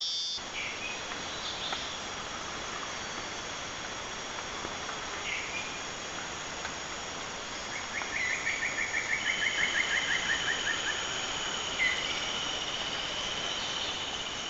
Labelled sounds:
Dwarf Tyrant-Manakin (Tyranneutes stolzmanni)
- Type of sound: song
- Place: Puerto Ajacucho, Venezuela
- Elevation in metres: 160
- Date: 2011-03-24 06:30